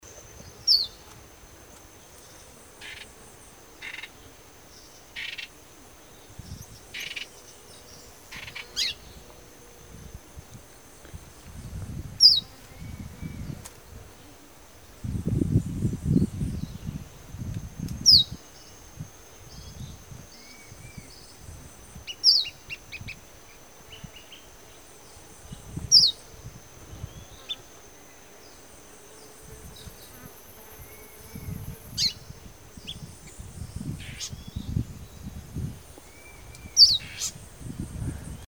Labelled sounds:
Variable Seedeater (Sporophila corvina)
- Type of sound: call
- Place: Esmeraldas: Tesoro Escondido, Ecuador
- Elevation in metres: 240
- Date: 2021-02-17 12:51